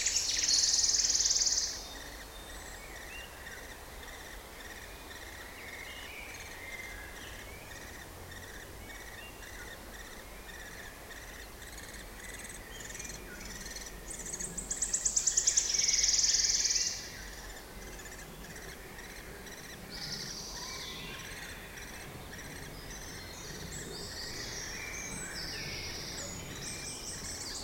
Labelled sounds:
Wood Warbler (Phylloscopus sibilatrix)
- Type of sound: song